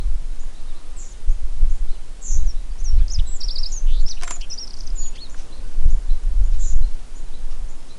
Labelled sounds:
Eurasian Wren (Troglodytes troglodytes)
- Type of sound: song
- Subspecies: juniperi
- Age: adult
- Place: Wadi al-Kuf, Jabal al Akhdar District, Libya
- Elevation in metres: 310
- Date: 2010-05-05 11:27